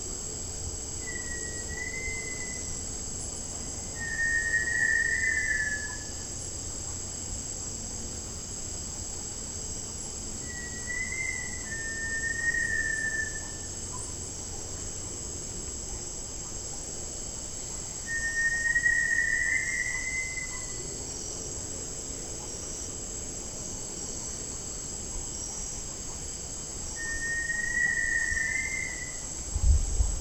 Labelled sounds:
Little Tinamou (Crypturellus soui)
- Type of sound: song